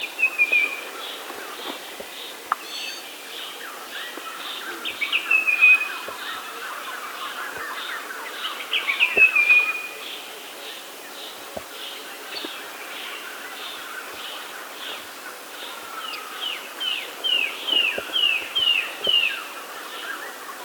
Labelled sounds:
Puvel's Illadopsis (Illadopsis puveli)
- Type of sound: song
- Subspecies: puveli
- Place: Bouna, Savanes, Ivory Coast
- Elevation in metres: 200
- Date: 2018-01-26 06:30
- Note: recording made around sunrise in savannah habitat at the edge of gallery forest on the banks of the Comoe river in Comoe NP. 3 motives of typical song, at the end a 7-note series of calls that seems to be an alternative type of song of this species, compare the beginning of XC401360